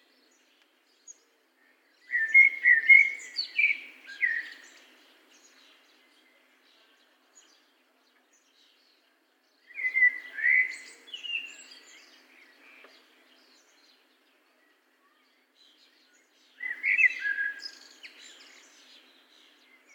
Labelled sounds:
Common Blackbird (Turdus merula)